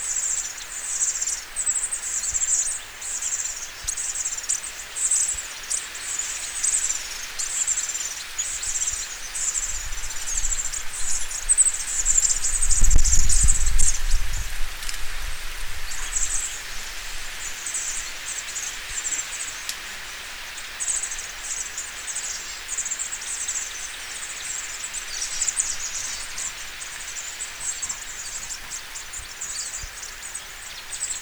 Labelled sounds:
American Bushtit (Psaltriparus minimus)
- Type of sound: call